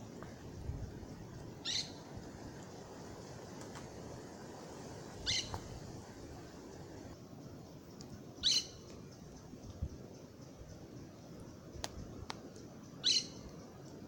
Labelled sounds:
Orange-chinned Parakeet (Brotogeris jugularis)
- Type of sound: call